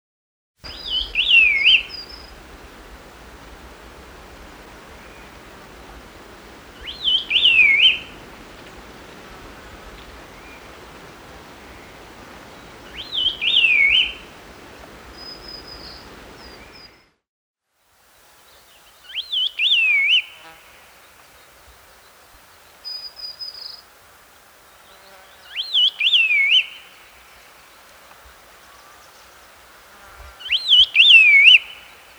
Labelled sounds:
Black-faced Laughingthrush (Trochalopteron affine)
- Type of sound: song
- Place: Pele La, Bhutan
- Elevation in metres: 3100
- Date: 1994-05-03 11:30